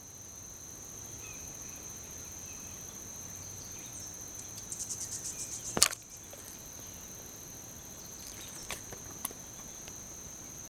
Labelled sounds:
Honduran Emerald (Amazilia luciae)
- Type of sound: call
- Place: El Pinal, Santa Bárbara, Honduras
- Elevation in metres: 308
- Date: 2012-08-18